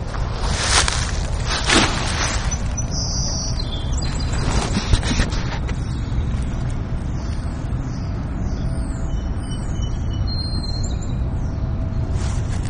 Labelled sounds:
Song Sparrow (Melospiza melodia)
- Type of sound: song